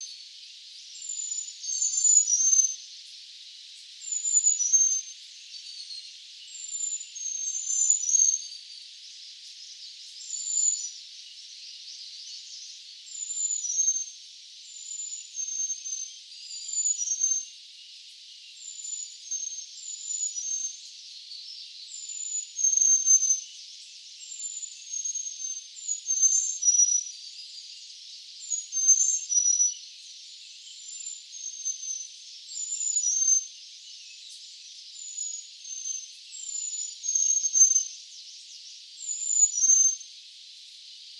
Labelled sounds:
Small Niltava (Niltava macgrigoriae)
- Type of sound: song
- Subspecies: signata
- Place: Wuyi Shan, Jiangxi, China
- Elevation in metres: 1200
- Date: 2002-05-09 15:00
- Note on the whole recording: Evergreen broadleaf secondary forest. Normalised, 36dB HP 4kHz